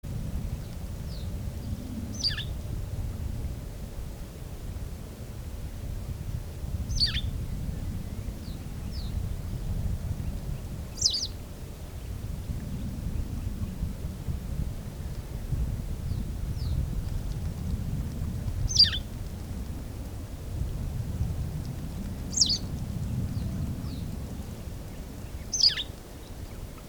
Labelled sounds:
White Wagtail (Motacilla alba)
- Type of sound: call
- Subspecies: alba
- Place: Mariinsko-Posadskiy rayon, Chuvashia, Russian Federation
- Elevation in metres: 50
- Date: 2017-05-23 19:00